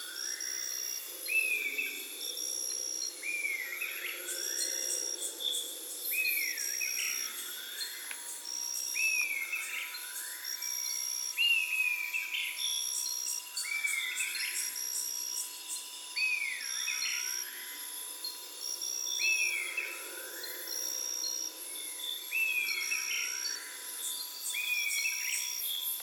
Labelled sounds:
Dusky-tailed Flatbill (Ramphotrigon fuscicauda)